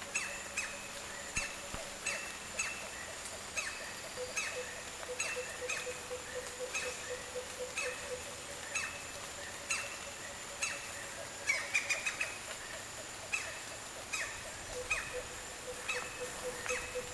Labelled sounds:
White-bellied Woodpecker (Dryocopus javensis)
- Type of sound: call